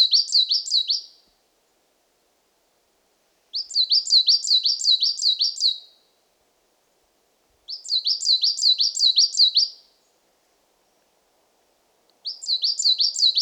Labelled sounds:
Coal Tit (Periparus ater)